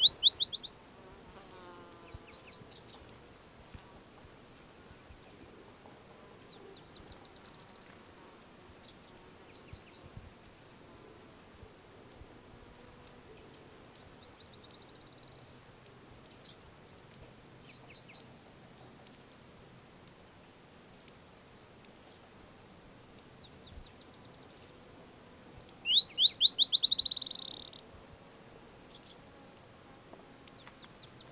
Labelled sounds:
Black-chinned Sparrow (Spizella atrogularis)
- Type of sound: song